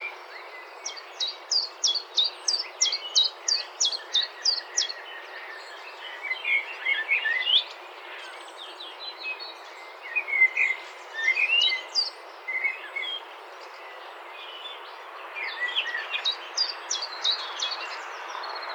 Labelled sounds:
Common Chiffchaff (Phylloscopus collybita)
- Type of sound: song
- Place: Bobingen / Schwettinger -in Bayern, Germany
- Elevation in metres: 516
- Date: 2021-03-26